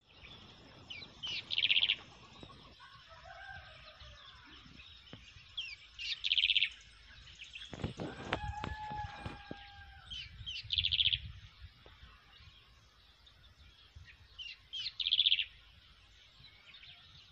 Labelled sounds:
Rattling Cisticola (Cisticola chiniana)
- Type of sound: call
- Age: adult, uncertain
- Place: Mandegee farm, oloitoktok, Kenya
- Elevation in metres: 1500
- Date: 2020-11-16 10:04